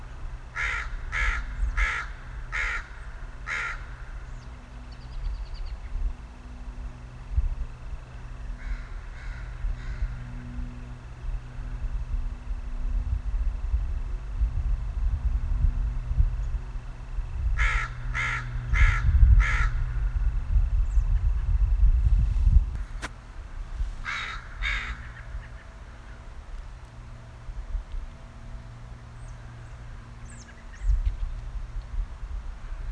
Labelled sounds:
American Crow (Corvus brachyrhynchos)
- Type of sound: call
- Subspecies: hesperis
- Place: Leavenworth, Chelan County, Washington, United States
- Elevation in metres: 360
- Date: 2017-09-24 10:00